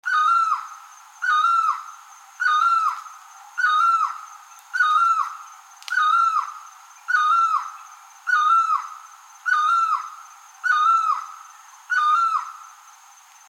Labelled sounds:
Great Barbet (Psilopogon virens)
- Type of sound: song
- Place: Tambon Nam Nao, Amphoe Nam Nao, Chang Wat Phetchabun, Thailand
- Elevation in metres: 850
- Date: 2017-01-09 16:00